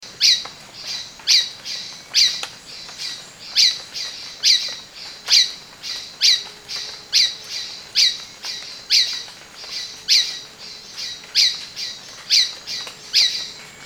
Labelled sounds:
White-whiskered Hermit (Phaethornis yaruqui)
- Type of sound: song
- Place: Ecolodge El Almejal, Colombia
- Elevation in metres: 120
- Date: 2013-06-13 08:04
- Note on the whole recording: Recorded at a lek, at least three birds were present